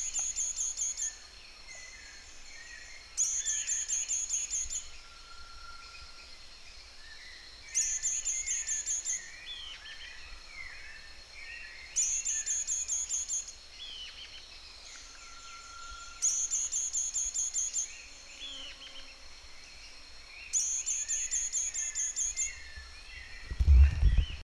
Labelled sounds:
White-throated Hummingbird (Leucochloris albicollis)
- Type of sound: song